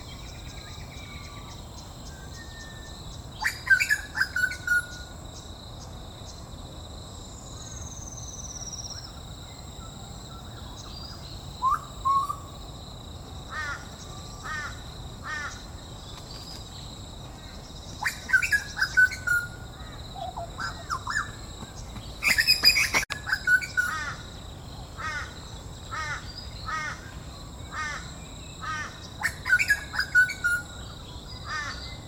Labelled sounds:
Grey Butcherbird (Cracticus torquatus)
- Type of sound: song